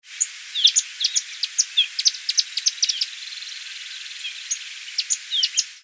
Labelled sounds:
White-bellied Tyrannulet (Serpophaga munda)
- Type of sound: song
- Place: Santivaðez, Cochabamba, Bolivia
- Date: 2000-09-24